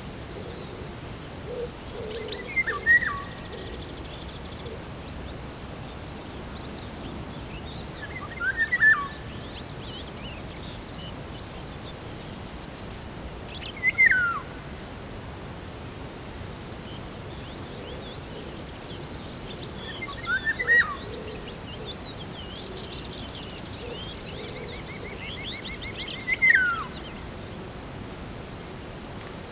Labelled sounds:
Eurasian Golden Oriole (Oriolus oriolus)
- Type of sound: song